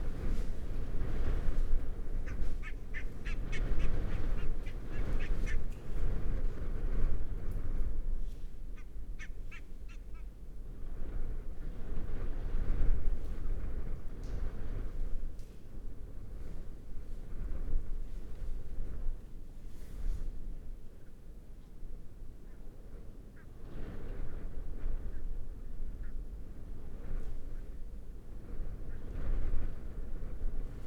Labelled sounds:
Barnacle Goose (Branta leucopsis)
- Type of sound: call
- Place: Caerlaverock, Dumfries and Galloway, Scotland, United Kingdom
- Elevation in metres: 10
- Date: 2022-01-28 13:17
- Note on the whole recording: Barnacle geese calls ... dpa 4060s in parabolic to MixPre3 ... not edited ... background noise ... from a hide